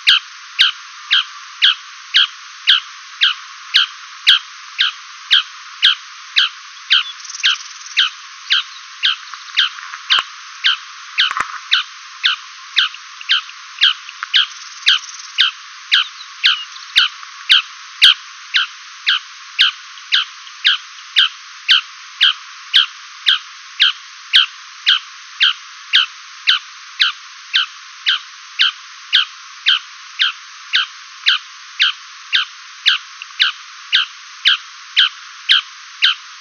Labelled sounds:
Neblina Tapaculo (Scytalopus altirostris)
- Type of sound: call